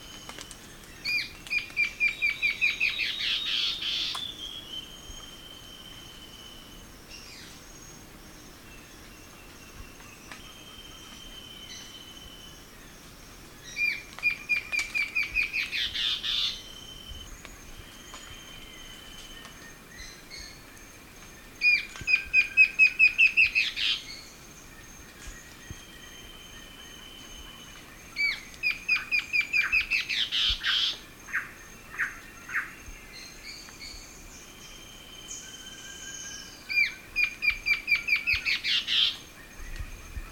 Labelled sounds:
Spix's Warbling Antbird (Hypocnemis striata)
- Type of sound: song
- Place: Canaã dos Carajás, State of Pará, Brazil
- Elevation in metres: 600
- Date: 2022-03-26 08:00